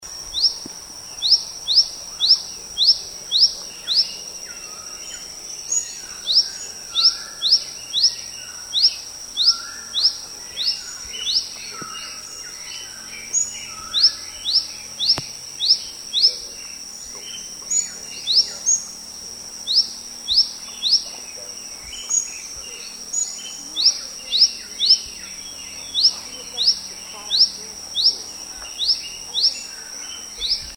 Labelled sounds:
Apricot-breasted Sunbird (Cinnyris buettikoferi)
- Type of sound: call
- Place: Sumba - forest patch km 51, Indonesia
- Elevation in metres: 650
- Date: 2015-06-14 09:00